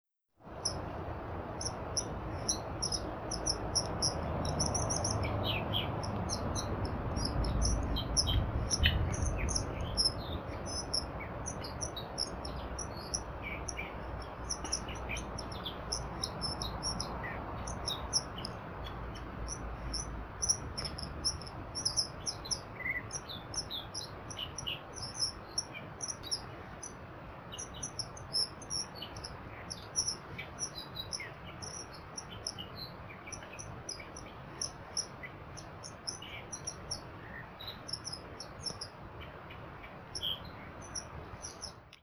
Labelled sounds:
White-throated Dipper (Cinclus cinclus)
- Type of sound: song
- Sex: male
- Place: Valdagno, Provincia di Vicenza, Veneto, Italy
- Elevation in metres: 240
- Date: 2018-12-17 14:00